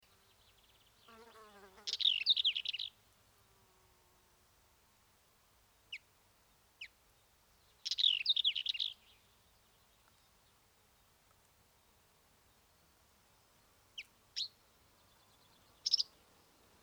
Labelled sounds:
Western Black-eared Wheatear (Oenanthe hispanica)
- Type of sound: canto com algumas imitações de Serinus serinus, de Linaria cannabina e de Fringi
- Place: São Facundo e Vale das Mós, Abrantes, Santarém, Portugal
- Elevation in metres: 190
- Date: 2015-05-10 10:30